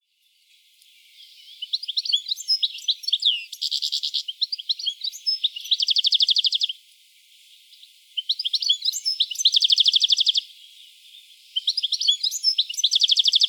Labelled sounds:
European Goldfinch (Carduelis carduelis)
- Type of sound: song
- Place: Szolnok, Szolnoki, Jasz-Nagykun-Szolnok, Hungary
- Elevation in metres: 80
- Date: 2013-05-07 08:04
- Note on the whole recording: In a rural settlement with many garden shrubs and trees